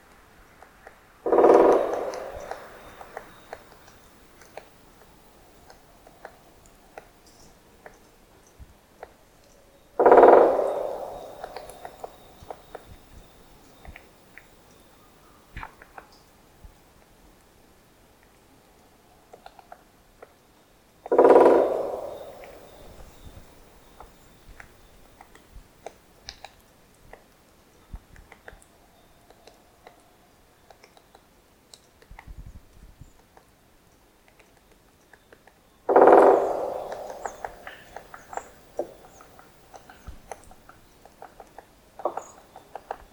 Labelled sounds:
Great Spotted Woodpecker (Dendrocopos major)
- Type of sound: drumming
- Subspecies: major
- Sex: female
- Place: Gmina Izabelin (near Izabelin C), warszawski zachodni, mazowieckie, Poland
- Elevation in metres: 90
- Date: 2017-02-02 14:00
- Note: Female drumming in the wall of the big house next to rain gutter (louder). The male in this thimes eating scot's pine cone (voice in the background)